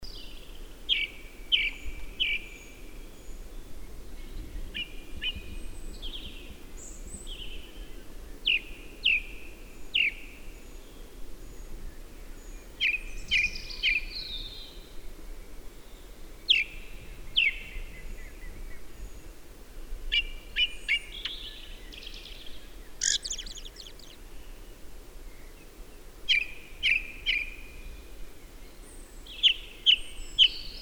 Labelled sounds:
Ring Ouzel (Turdus torquatus)
- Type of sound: song
- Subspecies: alpestris
- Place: Tarnawa Niżna, Bieszczady Mountains, Poland
- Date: 2011-04-01 11:00